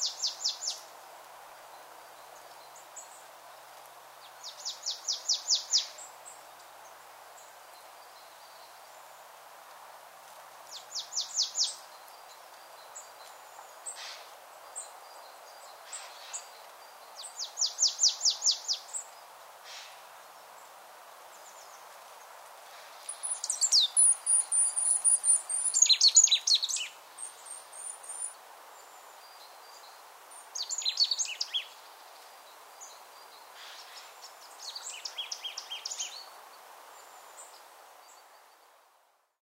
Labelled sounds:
Marsh Tit (Poecile palustris)
- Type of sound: song